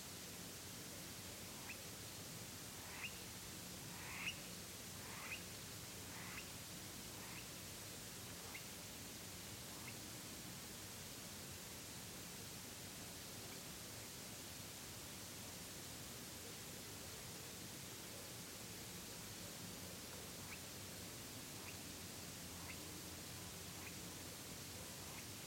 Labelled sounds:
Eurasian Stone-curlew (Burhinus oedicnemus)